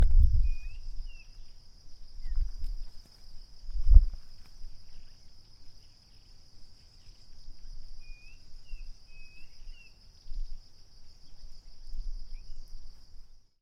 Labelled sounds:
Klaas's Cuckoo (Chrysococcyx klaas)
- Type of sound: song
- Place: Kolwezi, Katanga, Congo (Democratic Republic)
- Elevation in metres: 1300
- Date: 2017-10-14 08:30
- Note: Habitat mambo scrub